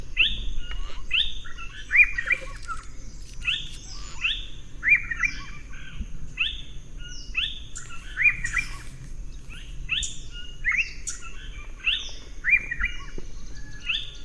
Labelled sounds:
Yellow-browed Bulbul (Acritillas indica)
- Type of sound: call
- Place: Khotigao, Uttara Kannada, Goa, India
- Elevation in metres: 110
- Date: 2009-03-09 08:50
- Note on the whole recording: Breeding